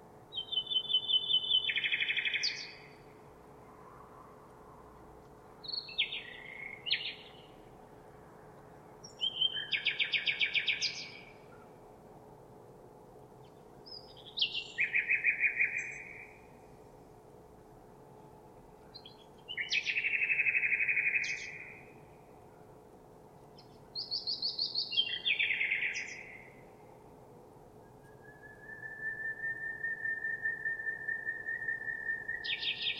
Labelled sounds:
Common Nightingale (Luscinia megarhynchos)
- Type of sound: song